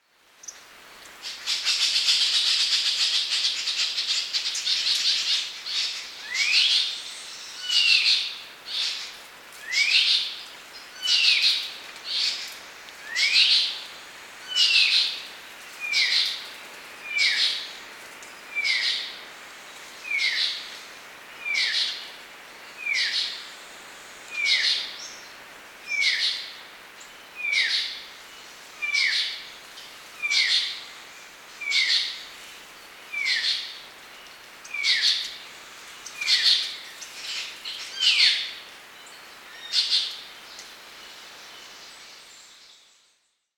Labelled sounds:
Black-bellied Cuckooshrike (Edolisoma montanum)
- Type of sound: song
- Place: near Kumul Lodge, Enga province, Papua New Guinea
- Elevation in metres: 2400
- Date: 2012-07-24 08:00
- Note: Pair calling